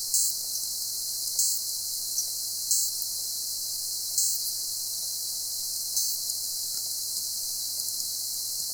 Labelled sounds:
More-modest Plump Bush-cricket (Isophya modestior)
- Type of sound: calling song
- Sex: male
- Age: adult
- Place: Niederösterreich, Eichkogl near Mödling, Austria
- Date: 1999-07-05 23:00
- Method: studio recording
- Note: Filename: ismo9907.wav; tape no.: S1/1999B; z.T. Duett mit anderem Tier